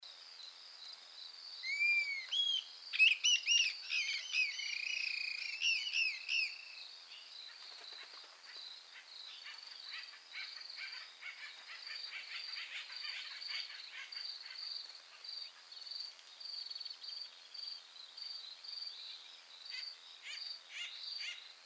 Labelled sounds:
Dusky-capped Flycatcher (Myiarchus tuberculifer)
- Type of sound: call
- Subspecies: olivascens
- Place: Portal, Arizona, United States
- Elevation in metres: 1400
- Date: 2012-06-23 06:17
- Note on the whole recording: interaction calls by two birds; 7th recording of these birds on this date